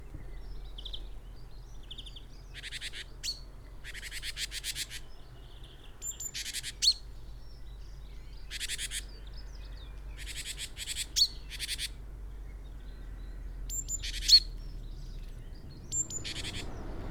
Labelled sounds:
Great Tit (Parus major)
- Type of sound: call
- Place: Dervaig, Argyll and Bute, Scotland, United Kingdom
- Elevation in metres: 0
- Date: 2015-04-13 06:47